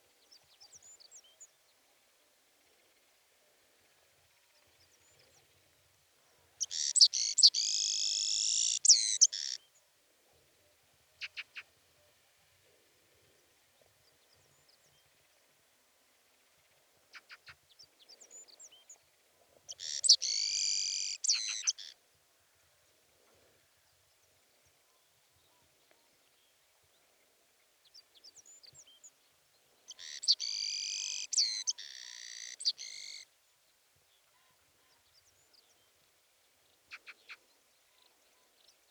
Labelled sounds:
Pechora Pipit (Anthus gustavi)
- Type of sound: song